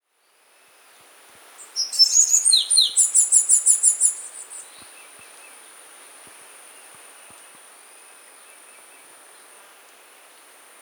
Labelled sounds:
Slate-colored Seedeater (Sporophila schistacea)
- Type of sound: song
- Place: Pipeline Road, Colon, Panama
- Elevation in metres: 100
- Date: 2010-01-18 09:15